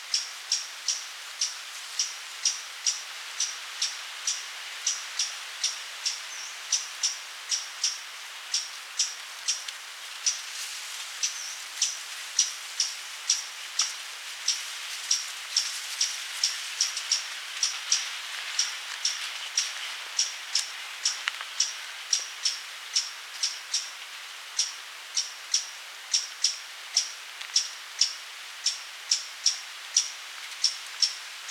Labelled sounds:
Plain Flowerpecker (Dicaeum minullum)
- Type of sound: alarm call